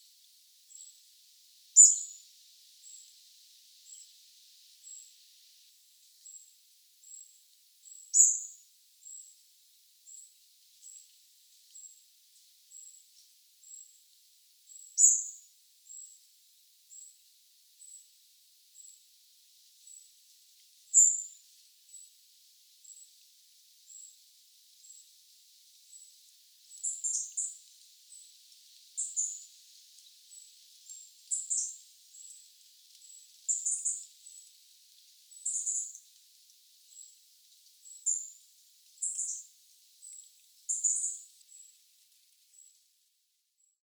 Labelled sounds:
European Robin (Erithacus rubecula)
- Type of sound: call